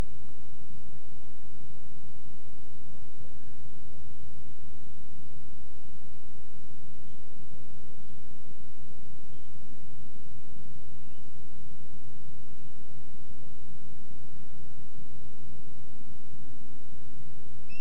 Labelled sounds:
European Golden Plover (Pluvialis apricaria)
- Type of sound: nocturnal flight call
- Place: Carne, Wexford, County Wexford, Ireland
- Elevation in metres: 0
- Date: 2022-12-07 04:00